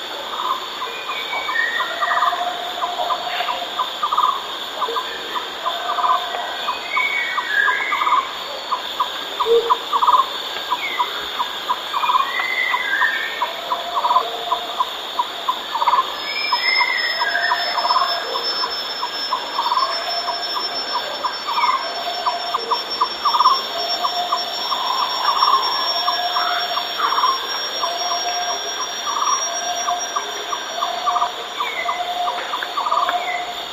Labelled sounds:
Yellow-crowned Barbet (Psilopogon henricii)
- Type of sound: song